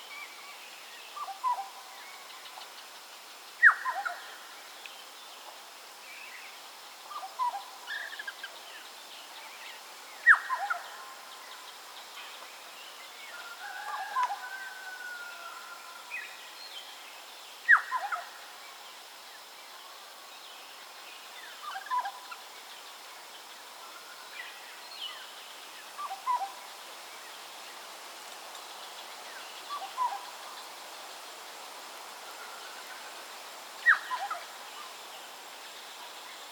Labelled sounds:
Black-headed Oriole (Oriolus larvatus)
- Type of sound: song